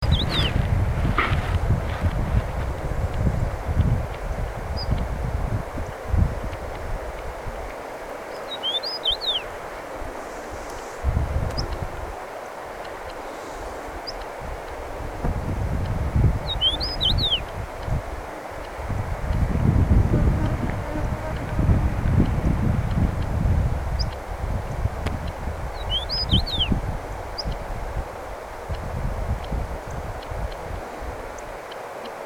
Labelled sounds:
Common Rosefinch (Carpodacus erythrinus)
- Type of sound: song
- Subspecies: grebnitskii
- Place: Momskiy Natsional'nyy Ulus, Sakha Republic, Russian Federation
- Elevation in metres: 1200
- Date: 2021-07-04 10:00